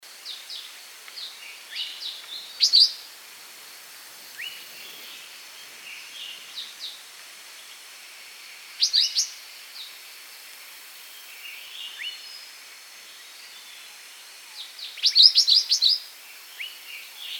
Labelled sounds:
Javan Leafbird (Chloropsis cochinchinensis)
- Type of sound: call, pair
- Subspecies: moluccensis
- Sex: male
- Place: Base of Old road to Fraser's Hill. The Gap, Pahang, Malaysia
- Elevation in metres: 900
- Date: 2019-02-28 07:43